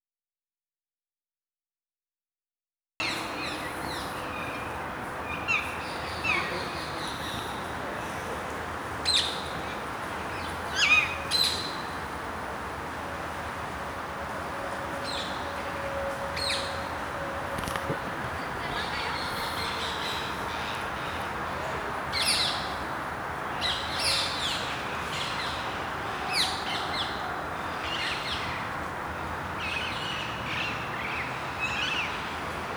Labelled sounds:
Alexandrine Parakeet (Psittacula eupatria)
- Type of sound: call
- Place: Brussel, Flemish Brabant, Brussels Hoofdstedelijk Gewest, Belgium
- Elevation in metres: 50
- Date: 2019-10-19 18:00